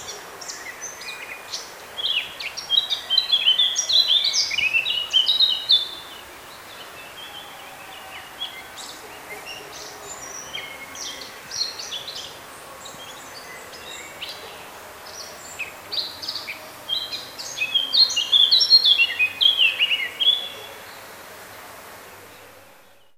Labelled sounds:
Eurasian Blackcap (Sylvia atricapilla)
- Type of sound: song